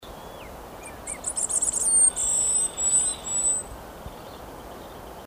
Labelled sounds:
Masked Flowerpiercer (Diglossa cyanea)
- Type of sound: song
- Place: Pillahuata, Cusco, Peru
- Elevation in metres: 2590
- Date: 2008-11-12 05:00